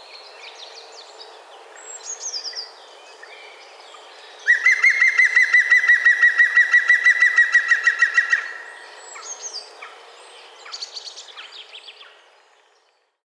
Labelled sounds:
European Green Woodpecker (Picus viridis)
- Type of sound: song